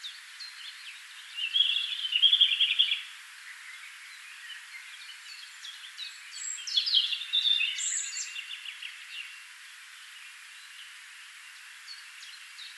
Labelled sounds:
European Robin (Erithacus rubecula)
- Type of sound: song